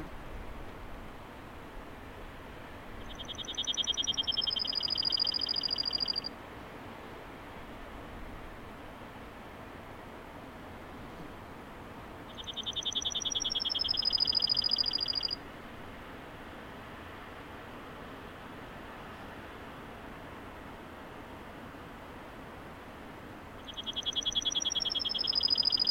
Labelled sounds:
Brewer's Sparrow (Spizella breweri)
- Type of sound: song